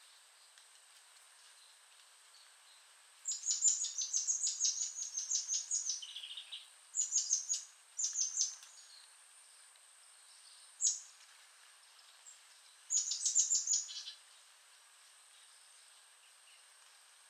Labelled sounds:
Bridled Titmouse (Baeolophus wollweberi)